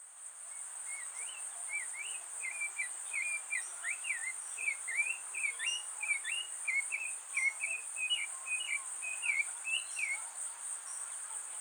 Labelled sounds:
African Thrush (Turdus pelios)
- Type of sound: song
- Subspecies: chiguancoides
- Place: Station de recherche de SOTUBA, Bamako, Mali
- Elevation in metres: 320
- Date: 2019-06-16 18:00
- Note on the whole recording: Same bird as XC481720